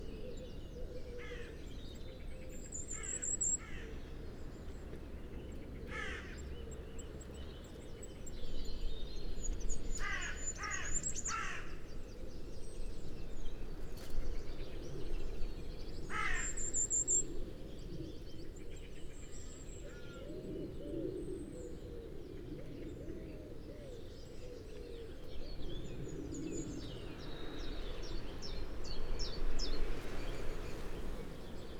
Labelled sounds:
Goldcrest (Regulus regulus)
- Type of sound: call, song
- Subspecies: regulus
- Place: Ryedale District (near Helperthorpe), North Yorkshire, England, United Kingdom
- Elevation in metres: 80
- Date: 2020-03-17 06:12